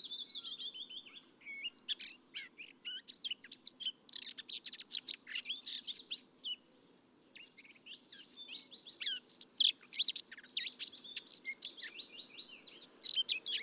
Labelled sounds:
Eurasian Blackcap (Sylvia atricapilla)
- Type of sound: song